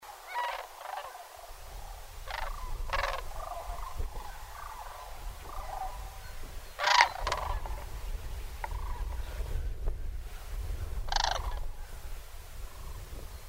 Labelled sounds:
Sandhill Crane (Antigone canadensis)
- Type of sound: call
- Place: Cecilia Crane Spot, Hardin County, Kentucky, United States
- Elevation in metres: 220
- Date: 2015-02-11